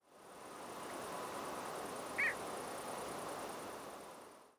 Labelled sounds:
Little Bittern (Ixobrychus minutus)
- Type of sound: nocturnal flight call
- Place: Tarnos, Landes, Nouvelle-Aquitaine, France
- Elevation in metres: 40
- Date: 2021-08-24 23:01